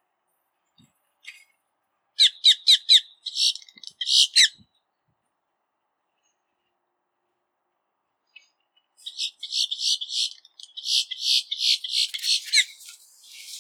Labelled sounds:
Boat-tailed Grackle (Quiscalus major)
- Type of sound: song